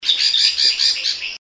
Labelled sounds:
Cardinal Woodpecker (Dendropicos fuscescens)
- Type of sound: call
- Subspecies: sharpii
- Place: Mount Cameroon, Cameroon
- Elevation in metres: 1400
- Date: 2012-03-27